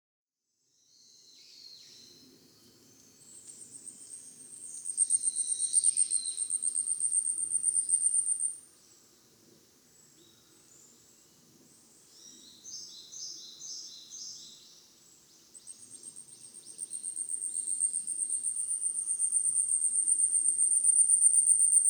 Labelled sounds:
Asian Stubtail (Urosphena squameiceps)
- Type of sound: song
- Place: Mi-ike, Miyazaki Prefecture, Japan
- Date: 2015-05-23 16:00